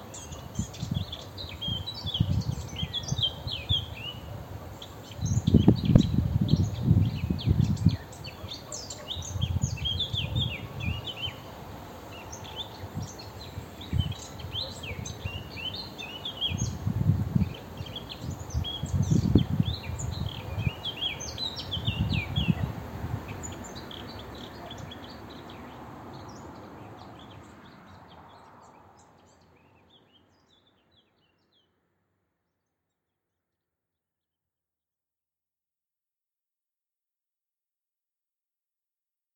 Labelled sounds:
Eurasian Blackcap (Sylvia atricapilla)
- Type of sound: song